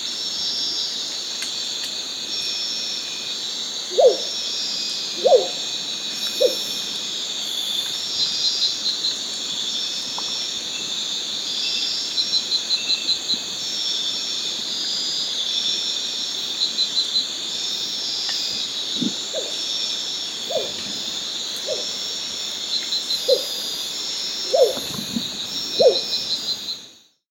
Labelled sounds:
Mottled Owl (Strix virgata)
- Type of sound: song